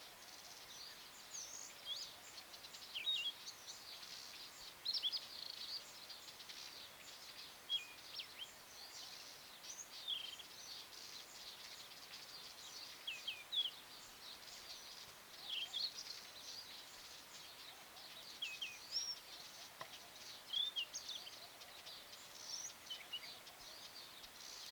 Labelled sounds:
Rufous-tailed Scrub Robin (Cercotrichas galactotes)
- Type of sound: song